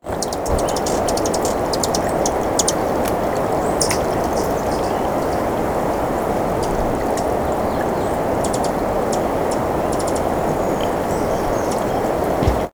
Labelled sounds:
White-eared Hummingbird (Basilinna leucotis)
- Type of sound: call
- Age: adult
- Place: Localidad Cuarto Dínamo, Mexico
- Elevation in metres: 3100
- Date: 2024-02-11 08:30